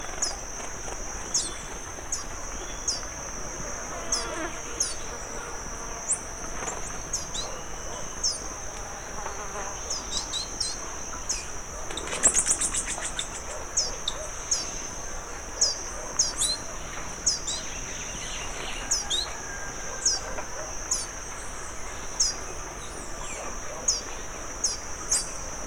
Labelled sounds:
Lesser Goldfinch (Spinus psaltria)
- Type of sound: call
- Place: Casa Maria, Carabobo, Venezuela
- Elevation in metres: 700
- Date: 1996-11-24 07:00
- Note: ID certainty 80%. (Archiv. tape 47 side B track 21 seq. A)